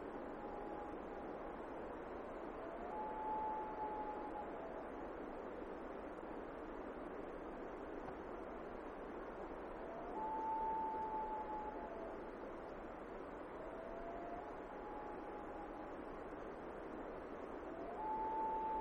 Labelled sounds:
Common Loon (Gavia immer)
- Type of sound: call